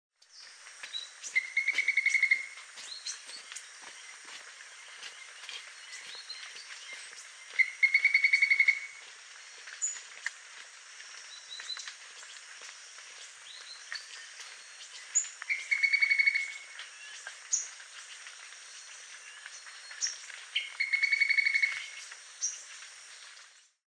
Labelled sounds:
White-eyed Tody-Tyrant (Hemitriccus zosterops)
- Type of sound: call
- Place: Caño Vitina, Inirida, Guainía, Colombia
- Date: 2021-11-24 06:30